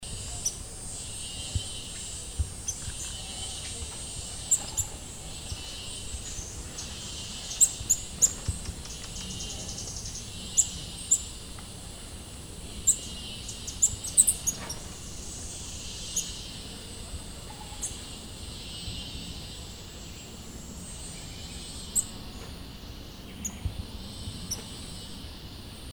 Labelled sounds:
Plain-colored Tanager (Tangara inornata)
- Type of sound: call
- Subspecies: languens
- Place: Altos del Torreón, Altos de Cerro Azul, Panama
- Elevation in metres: 800
- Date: 2015-06-21 15:00
- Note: Only the high-pitched squeaks in the foreground. A group of 3 birds